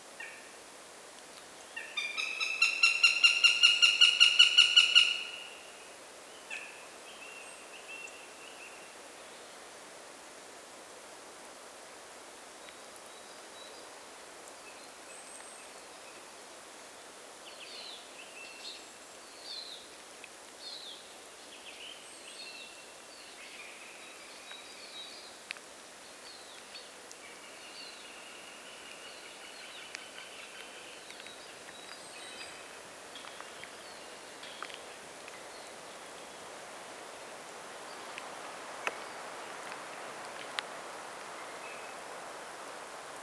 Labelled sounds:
Northern Goshawk (Accipiter gentilis)
- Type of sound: song